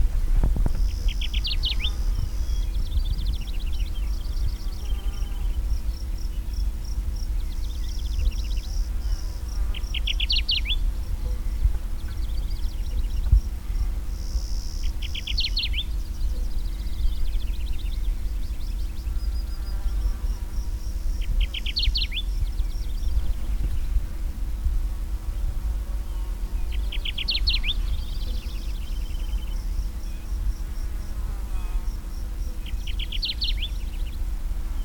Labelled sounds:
Kirtland's Warbler (Setophaga kirtlandii)
- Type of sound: song
- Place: Michigan, Mack Lake, United States
- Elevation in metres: 300
- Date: 2008-06-27 11:00